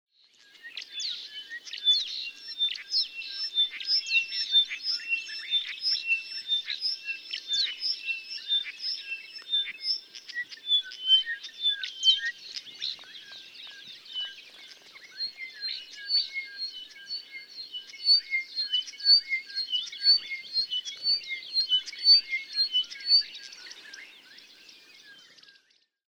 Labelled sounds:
Black-lored Cisticola (Cisticola nigriloris)